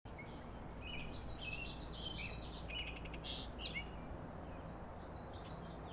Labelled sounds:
Song Sparrow (Melospiza melodia)
- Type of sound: song
- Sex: male
- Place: Thacker Regional Park (near Hope), Fraser Valley, British Columbia, Canada
- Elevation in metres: 60
- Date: 2020-05-02 18:00